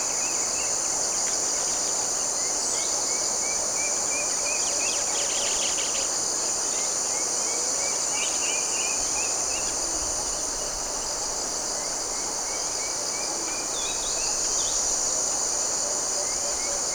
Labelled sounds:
Philippine Eagle (Pithecophaga jefferyi)
- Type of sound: call